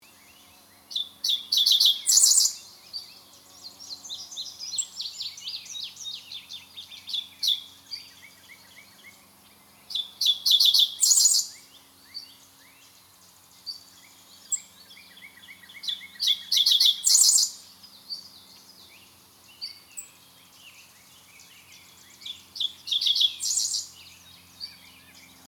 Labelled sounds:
Dickcissel (Spiza americana)
- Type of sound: song
- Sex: male
- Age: adult
- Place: Tama (near Burlington), Des Moines, Iowa, United States
- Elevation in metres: 220
- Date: 2023-07-30 09:00
- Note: About 10m away on edge of tallgrass prairie